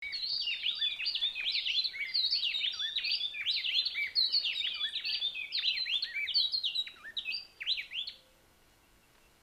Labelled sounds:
Hermit Wood Wren (Henicorhina anachoreta)
- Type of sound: duet, song
- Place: Colombia above RNA El Dorado, Sierra de Santa Marta, Magdalena, Colombia
- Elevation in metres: 2550
- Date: 2010-02-08 10:00